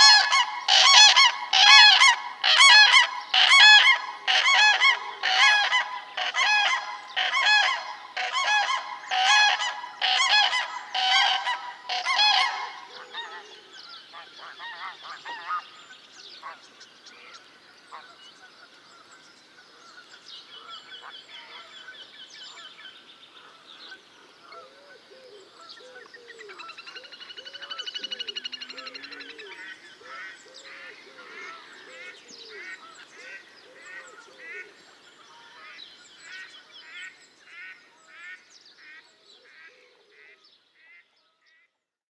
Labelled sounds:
Common Crane (Grus grus)
- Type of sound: call